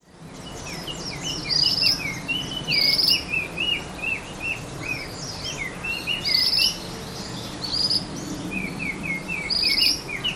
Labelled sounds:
Japanese Thrush (Turdus cardis)
- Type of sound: song
- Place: Igidae Park, Busan, South Korea
- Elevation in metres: 100
- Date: 2014-05-01 11:00
- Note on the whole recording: Song of a bird on migration